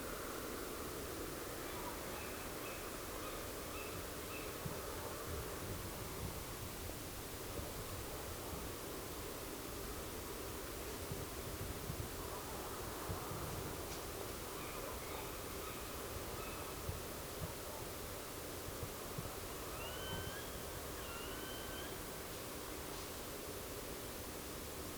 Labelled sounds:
Tawny Owl (Strix aluco)
- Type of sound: call